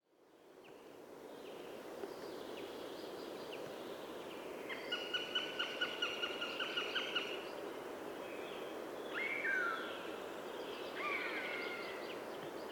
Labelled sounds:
Eurasian Jay (Garrulus glandarius)
- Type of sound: call, imitation, song
- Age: adult
- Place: Tyresta National Park, Sweden
- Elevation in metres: 70
- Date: 2022-04-15 07:00
- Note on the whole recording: Mimicry of Northern Goshawk and Common Buzzard